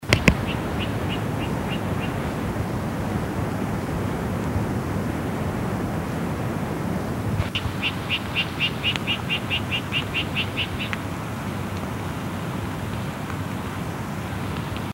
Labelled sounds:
White-cheeked Cotinga (Zaratornis stresemanni)
- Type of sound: song
- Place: Lima: near Laguna Guengue Chico above Quichas, Peru
- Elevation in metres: 4100
- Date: 1987-02-25
- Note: Tape ref. 2A 152-153